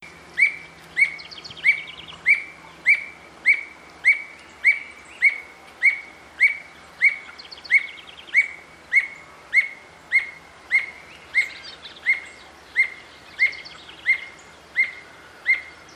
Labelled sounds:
Squirrel Cuckoo (Piaya cayana)
- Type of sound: song
- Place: Candiota, Rio Grande do Sul, Brazil
- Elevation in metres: 130
- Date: 2014-09-24 07:30